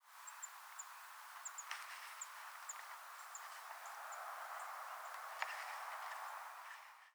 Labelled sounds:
Short-toed Treecreeper (Certhia brachydactyla)
- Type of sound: call
- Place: Embalse de Selga de Ordás, León, Castilla y León, Spain
- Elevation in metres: 950
- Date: 2023-01-29 10:30